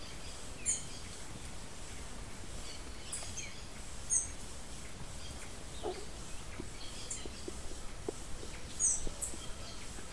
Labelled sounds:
Blue Dacnis (Dacnis cayana)
- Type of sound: call
- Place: Guarani de Goiás, Guarani de Goiás, Goiás, Brazil
- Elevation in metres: 600
- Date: 2024-04-19 7:46